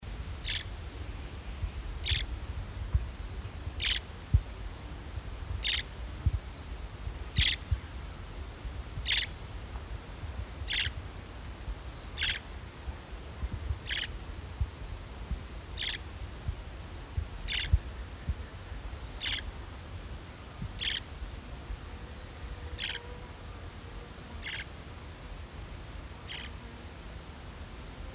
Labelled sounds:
Red-billed Parrot (Pionus sordidus)
- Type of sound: flight call
- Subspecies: saturatus
- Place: Magdalena: San Lorenzo ridge, Sierra Nevada de Santa Marta, Colombia
- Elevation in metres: 2100
- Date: 2007-02-02 07:15
- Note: Humid forest. Krabbe (2008) cut 3. Tape reference: B 36-40